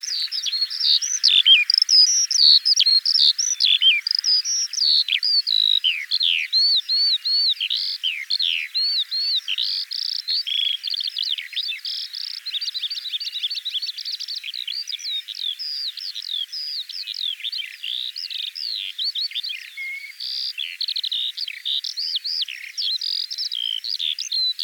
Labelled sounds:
Eurasian Skylark (Alauda arvensis)
- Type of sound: song
- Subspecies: arvensis
- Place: Döberitzer Heide, Havelland (near Wustermark), Brandenburg, Germany
- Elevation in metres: 50
- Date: 2013-05-09 09:42